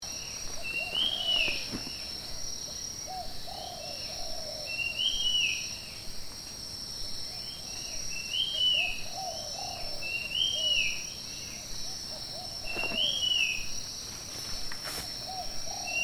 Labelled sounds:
Puff-throated Babbler (Pellorneum ruficeps)
- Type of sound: song
- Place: Protection forest, forest interior, 6 point count, Laos university demostration forest, Vientiane Prefecture, Laos
- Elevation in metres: 240
- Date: 2018-11-09 07:00